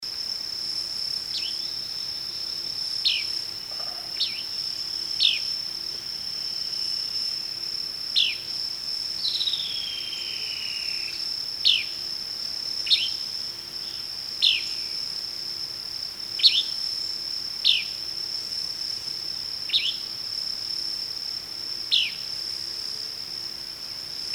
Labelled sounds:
Pacific Elaenia (Myiopagis subplacens)
- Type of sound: dawn song
- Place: El Oro: El Cubo, Arenillas Ecological Reserve, Ecuador
- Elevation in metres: 30
- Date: 2002-08-04 06:35